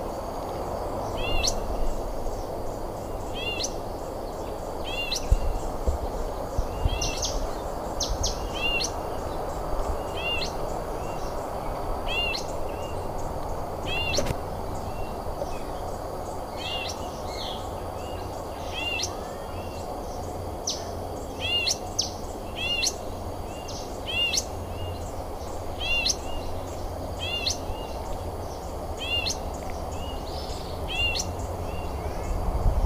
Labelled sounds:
Olive Bulbul (Iole viridescens)
- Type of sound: call